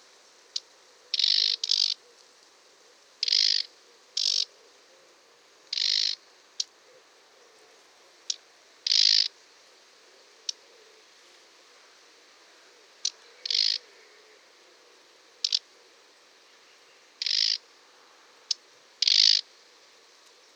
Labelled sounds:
Marsh Warbler (Acrocephalus palustris)